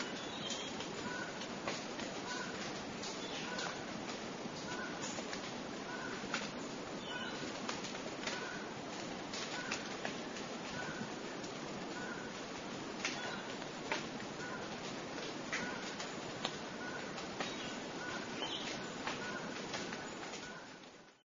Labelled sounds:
Highland Tinamou (Nothocercus bonapartei)
- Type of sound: song